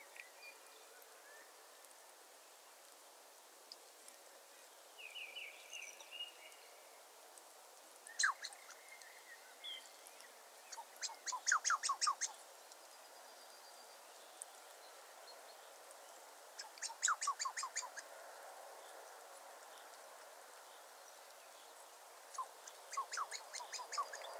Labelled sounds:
Common Shelduck (Tadorna tadorna)
- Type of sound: call